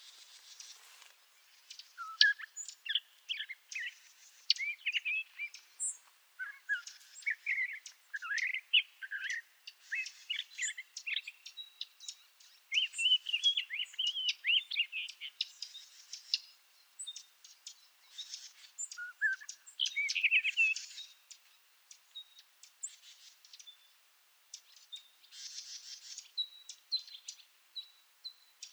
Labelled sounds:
Crissal Thrasher (Toxostoma crissale)
- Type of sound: song